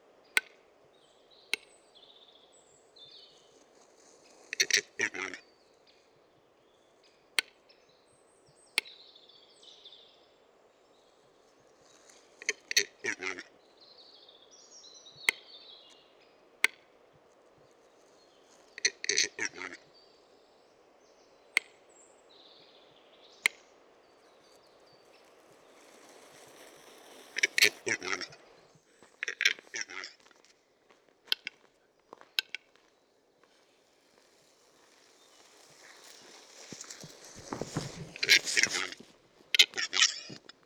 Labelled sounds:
Western Capercaillie (Tetrao urogallus)
- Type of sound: song